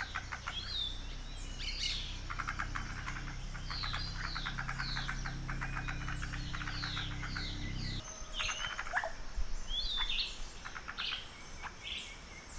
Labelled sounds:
Chestnut-headed Oropendola (Psarocolius wagleri)